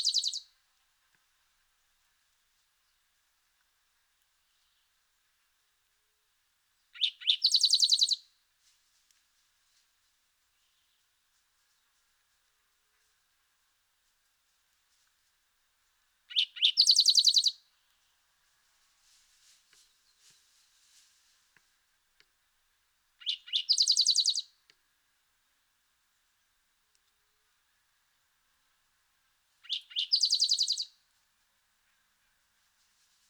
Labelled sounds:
Spotted Towhee (Pipilo maculatus)
- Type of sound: song